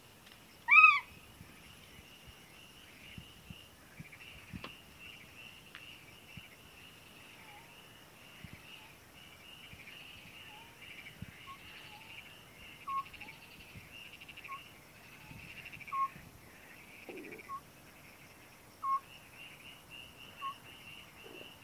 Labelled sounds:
Cyprus Scops Owl (Otus cyprius)
- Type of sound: call, song
- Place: Prastio, Paphos, Cyprus
- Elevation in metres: 280
- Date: 2022-05-27 22:00
- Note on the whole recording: Bird flying between telephone wire and a tree, 8-12m of me